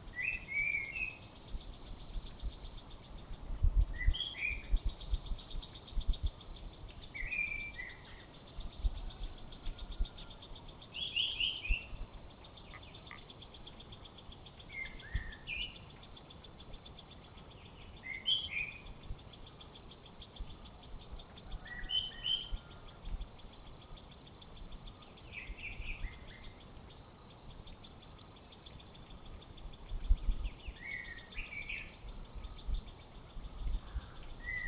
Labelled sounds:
Grey-winged Blackbird (Turdus boulboul)
- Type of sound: song